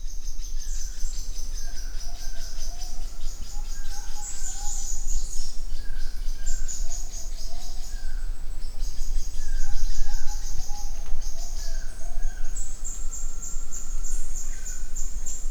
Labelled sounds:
Checker-throated Stipplethroat (Epinecrophylla fulviventris)
- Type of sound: song
- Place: Rio Caña, Ngäbe-Buglé, Panama
- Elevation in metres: 0
- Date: 2018-09-30 10:35